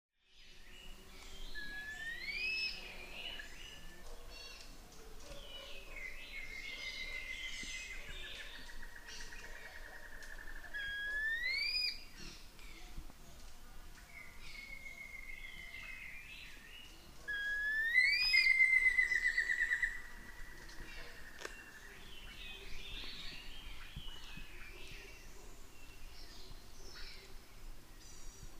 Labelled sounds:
Yucatan Flycatcher (Myiarchus yucatanensis)
- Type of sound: call
- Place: PN Yaxhá, Petén, Guatemala
- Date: 2024-02-20 07:00